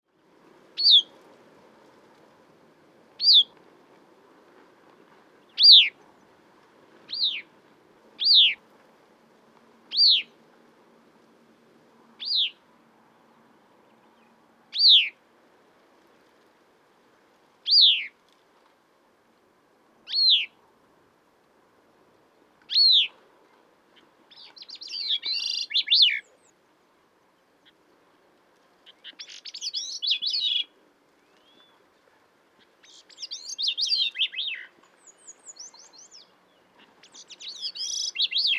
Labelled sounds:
Grey-cheeked Thrush (Catharus minimus)
- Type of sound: call, song
- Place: Nome, Nome Census Area, Alaska, United States
- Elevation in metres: 0
- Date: 2017-06-05 18:01